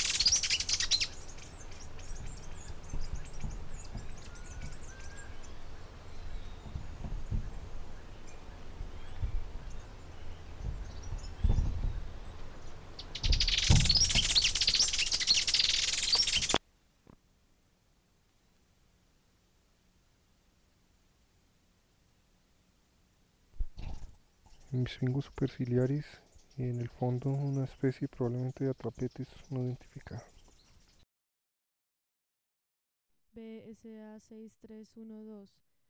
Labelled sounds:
Superciliaried Hemispingus (Thlypopsis superciliaris)